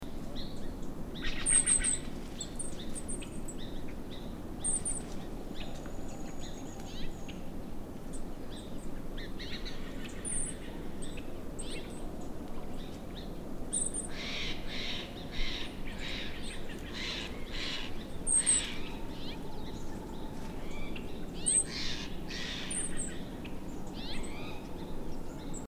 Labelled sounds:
Steller's Jay (Cyanocitta stelleri)
- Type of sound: call
- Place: Rocky Point Bird Observatory, Metchosin, Vancouver Island, BC, Canada
- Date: 2012-10-05 08:02